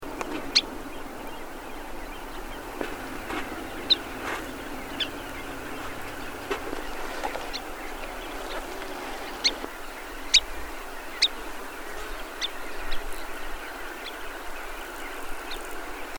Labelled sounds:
Sanderling (Calidris alba)
- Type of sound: call
- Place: Chaplin Lake, SK, Canada
- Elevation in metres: 670
- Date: 2013-05-26 11:58